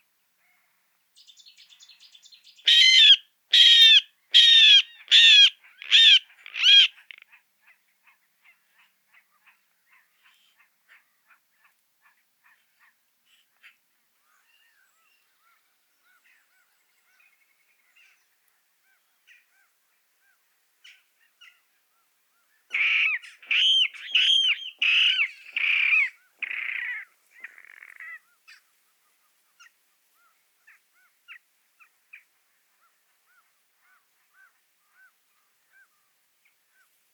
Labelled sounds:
Water Rail (Rallus aquaticus)
- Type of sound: call